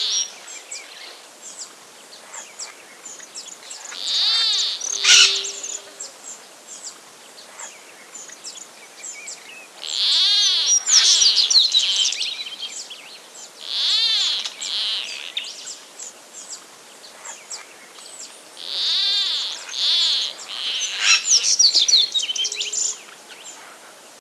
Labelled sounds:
White-tipped Plantcutter (Phytotoma rutila)
- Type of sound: song